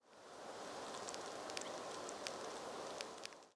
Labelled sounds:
Spotted Crake (Porzana porzana)
- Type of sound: nocturnal flight call
- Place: Tarnos, Landes, Nouvelle-Aquitaine, France
- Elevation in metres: 40
- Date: 2022-03-27 04:35